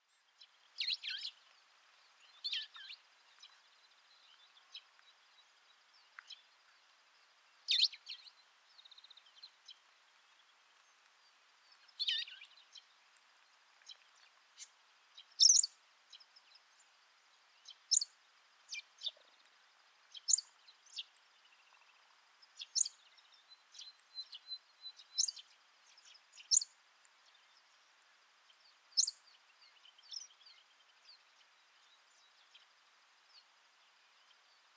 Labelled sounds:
Kenya Sparrow (Passer rufocinctus)
- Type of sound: call
- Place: Swara Plains Conservancy, Lukenya, Machakos County, Kenya
- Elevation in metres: 1600
- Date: 2020-02-01 08:30
- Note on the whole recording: Two call types (ad. and juv.?)